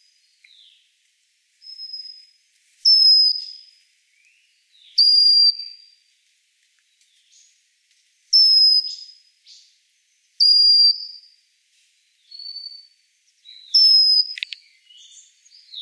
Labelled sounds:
Pygmy Cupwing (Pnoepyga pusilla)
- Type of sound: call